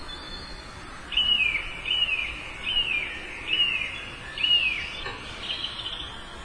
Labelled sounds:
Song Thrush (Turdus philomelos)
- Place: Cadzand, Sluis, Zeeland, Netherlands
- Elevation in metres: 0
- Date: 2014-03-02 06:00
- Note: Habitat: large deciduous still leafless trees in rural area in s-w corner of Zeeuws-Vlaanderen, The Netherlands. Canal nearby. Part of dawn chorus. Thanks to Hannu Varkki for help with ID!